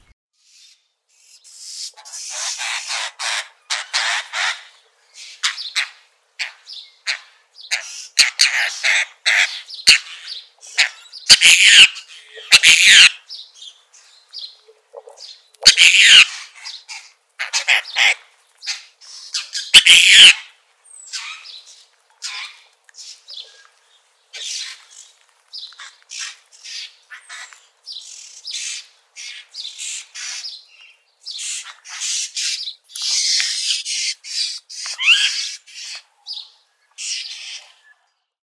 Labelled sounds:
Apostlebird (Struthidea cinerea)
- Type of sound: alarm call, begging call, duet, song
- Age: adult, juvenile
- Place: Morgan, Mid Murray Council, South Australia, Australia
- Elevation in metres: 40
- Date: 2021-10-14 14:30
- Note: A family group active on the ground foraging and singing. Birds were very trusting and came within a meter of the observer. Minor sound file edits applied